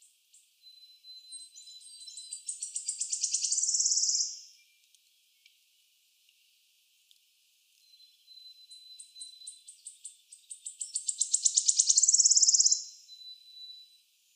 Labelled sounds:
Wood Warbler (Phylloscopus sibilatrix)